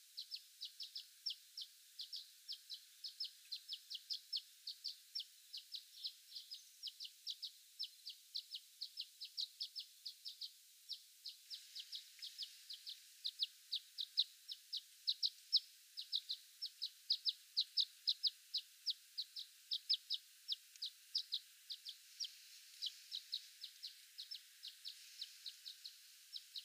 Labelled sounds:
Violet-green Swallow (Tachycineta thalassina)
- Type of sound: flight dawn song